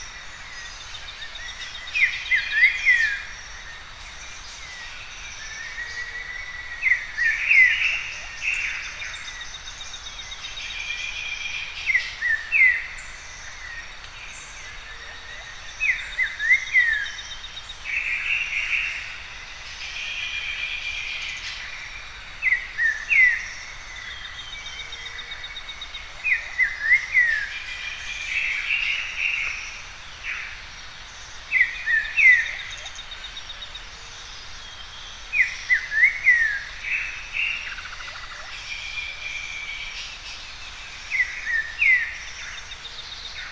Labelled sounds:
Black-throated Grosbeak (Saltator fuliginosus)
- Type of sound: song